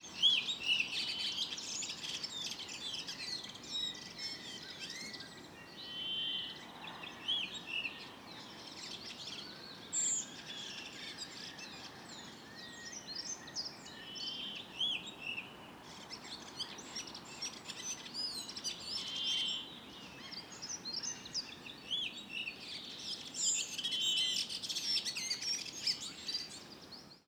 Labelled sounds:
Redwing (Turdus iliacus)
- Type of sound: song
- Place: Tromsø, Tromsø, Troms og Finnmark, Norway
- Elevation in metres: 30
- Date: 2023-05-15 05:00